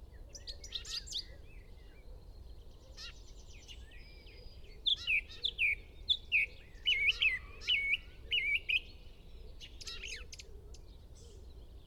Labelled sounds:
Song Thrush (Turdus philomelos)
- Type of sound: song